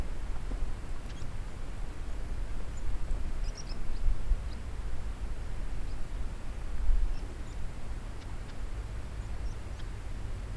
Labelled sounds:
Buff-bellied Pipit (Anthus rubescens)
- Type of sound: flight call
- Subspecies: japonicus
- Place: Larnaca Sewage Works, Cyprus
- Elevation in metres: 0
- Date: 2013-03-18 17:26